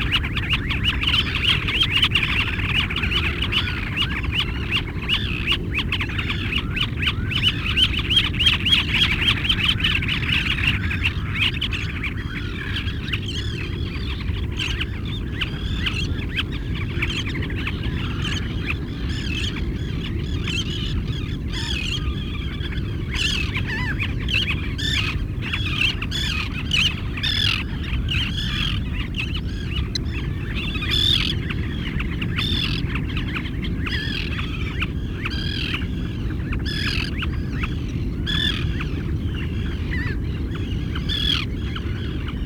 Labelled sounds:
Semipalmated Plover (Charadrius semipalmatus)
- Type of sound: call